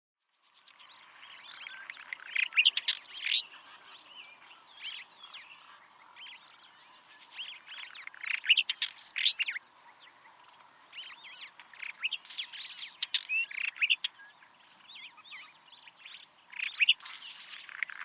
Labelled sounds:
Capped Wheatear (Oenanthe pileata)
- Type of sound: song
- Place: Elandsbaai area, Western Cape, South Africa
- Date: 2017-09-24 11:00